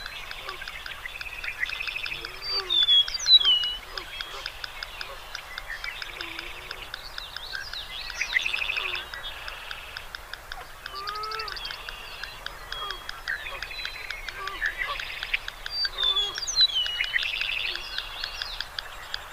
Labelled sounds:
Yellow Rail (Coturnicops noveboracensis)
- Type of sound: song